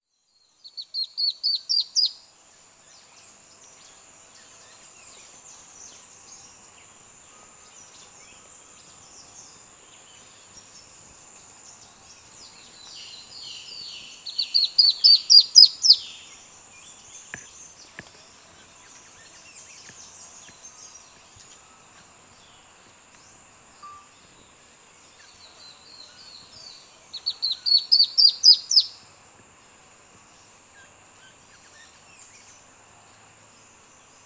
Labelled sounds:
Black-throated Antbird (Myrmophylax atrothorax)
- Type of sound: song
- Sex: female, male
- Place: Reserva Natural Playa Guio, San José del Guaviare, Guaviare, Colombia
- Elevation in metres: 180
- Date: 2013-07-02 09:35
- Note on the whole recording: ID accurancy: 100%. Habitat: Second growth lowland forest. Code: 1076. TASCAM DR 100 MKII with internal mic